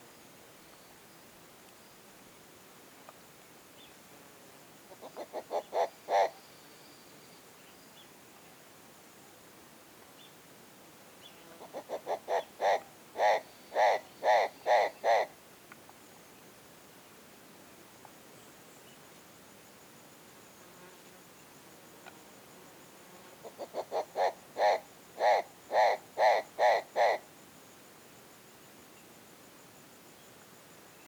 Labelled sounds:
Hartlaub's Turaco (Tauraco hartlaubi)
- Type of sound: call